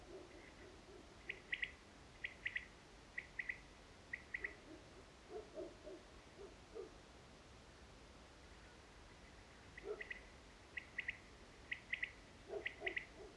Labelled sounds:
Common Quail (Coturnix coturnix)
- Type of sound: call, song
- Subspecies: coturnix
- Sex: male
- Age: adult
- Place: Jakubov, Malacky, Bratislavský kraj, Slovakia
- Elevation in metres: 160
- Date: 2020-07-08 02:30
- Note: night recorder, monitoring of European Nightjar